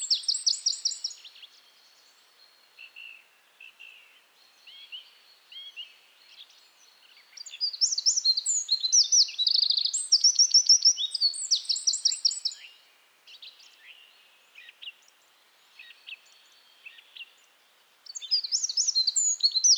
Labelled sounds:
Eurasian Wren (Troglodytes troglodytes)
- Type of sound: song